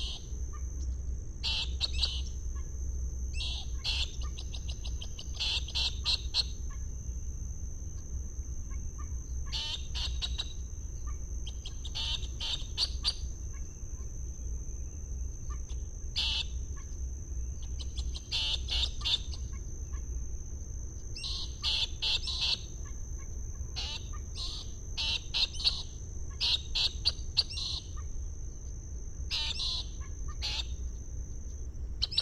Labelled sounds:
Northern Jacana (Jacana spinosa)
- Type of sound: call